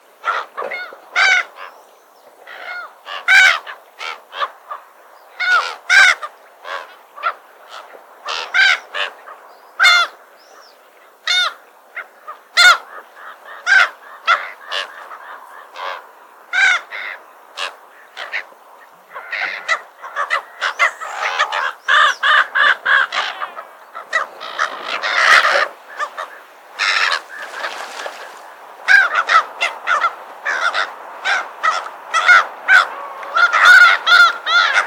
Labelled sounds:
Slender-billed Gull (Chroicocephalus genei)
- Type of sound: call
- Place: Hyères, Var, Provence-Alpes-Côte d'Azur, France
- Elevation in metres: 0
- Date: 2017-04-28 09:00